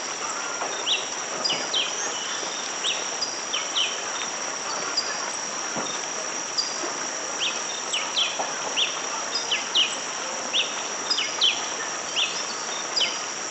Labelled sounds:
Masked Crimson Tanager (Ramphocelus nigrogularis)
- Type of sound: song
- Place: Cuyabeno National Park, Scumbios, Ecuador
- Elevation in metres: 220
- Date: 2013-05-06 10:30
- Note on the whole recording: In varzea forest near the river. Sitting in the treetops about 20 m from me. Recorded from the canopy tower at Guacamayo lodge. After a rainy morning